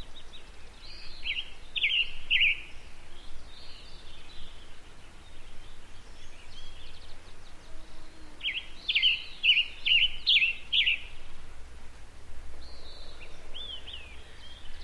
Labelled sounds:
Western Tanager (Piranga ludoviciana)
- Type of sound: song